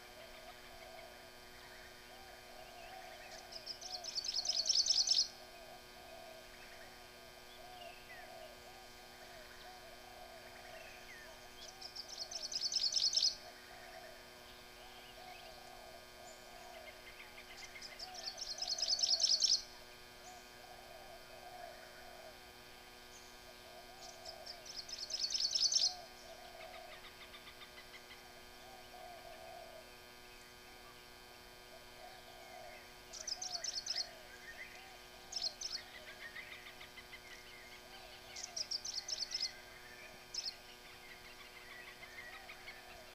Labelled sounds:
Grey-breasted Prinia (Prinia hodgsonii)